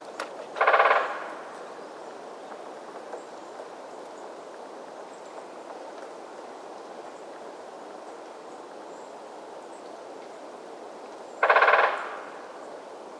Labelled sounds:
Great Spotted Woodpecker (Dendrocopos major)
- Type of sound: drumming
- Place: Groß-Gerau (near Riedstadt), Darmstadt, Hessen, Germany
- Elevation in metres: 90
- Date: 2016-02-28 09:00
- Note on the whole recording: vermutlich Buntspecht (Dendrocopos major Syn Picoides major; great spotted woodpecker)